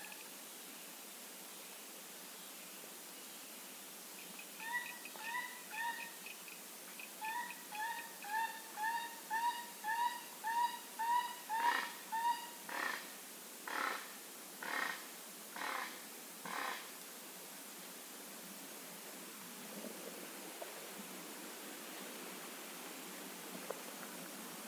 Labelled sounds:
Plate-billed Mountain Toucan (Andigena laminirostris)